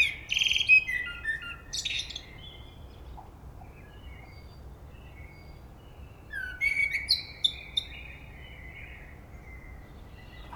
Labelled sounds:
Common Blackbird (Turdus merula)
- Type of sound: song